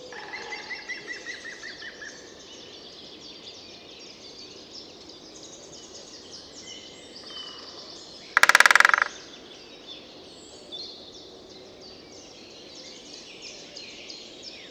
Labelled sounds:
Great Spotted Woodpecker (Dendrocopos major)
- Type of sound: drumming